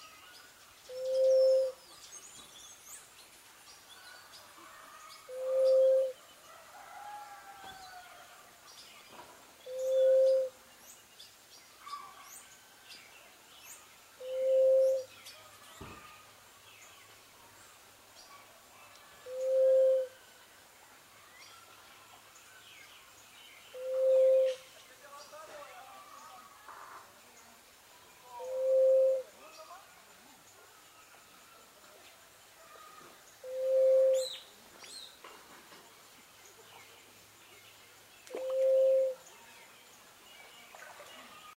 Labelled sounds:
Grey-fronted Dove (Leptotila rufaxilla)
- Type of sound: song